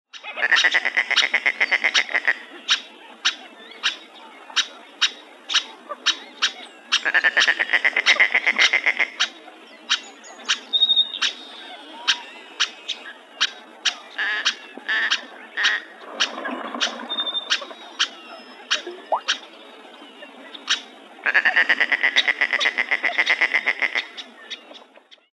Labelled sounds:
Snail Kite (Rostrhamus sociabilis)
- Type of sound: call
- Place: Saladillo, Buenos Aires, Argentina